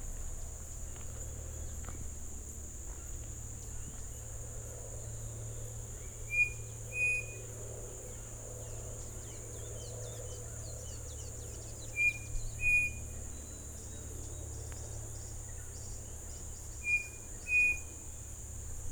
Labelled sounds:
Striped Cuckoo (Tapera naevia)
- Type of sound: song